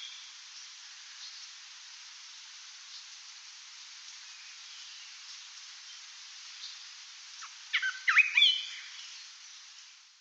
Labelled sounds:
Yellow-throated Greenbul (Arizelocichla chlorigula)
- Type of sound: song